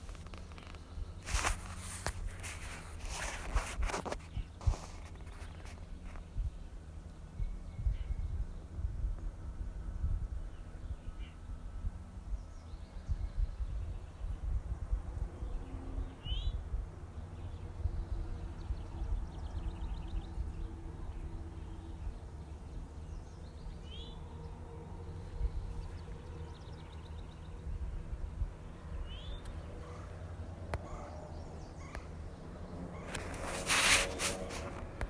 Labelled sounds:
Eastern Towhee (Pipilo erythrophthalmus)
- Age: adult
- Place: Custer Township (near Garvin), Lyon County, Minnesota, United States
- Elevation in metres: 420
- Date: 2008-05-29 07:30
- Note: whreep note. suitable habitat. had heard full song at other times